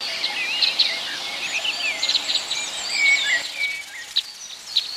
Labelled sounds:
Red Crossbill (Loxia curvirostra)
- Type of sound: flight call
- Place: Farnern, Wangen, Bern, Switzerland
- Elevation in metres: 1100
- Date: 2015-06-04 07:24
- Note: flock of 5 birds